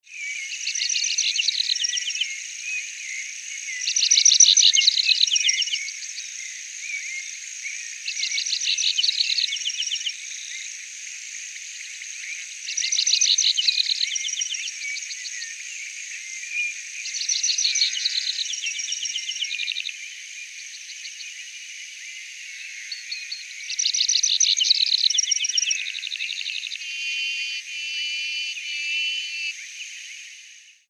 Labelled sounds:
Ochre-breasted Pipit (Anthus nattereri)
- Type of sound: song
- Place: San Rafael, Itapua, Paraguay
- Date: 2001-10-25